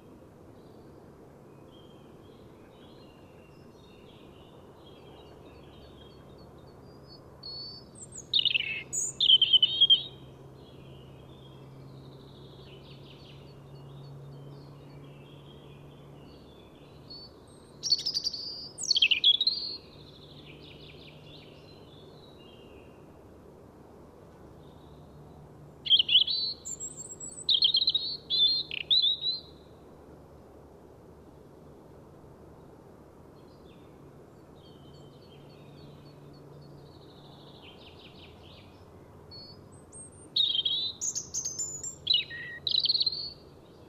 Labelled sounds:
European Robin (Erithacus rubecula)
- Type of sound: song